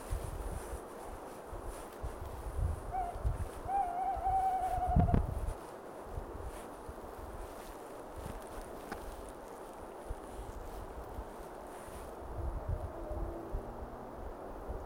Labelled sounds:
Tawny Owl (Strix aluco)
- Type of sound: song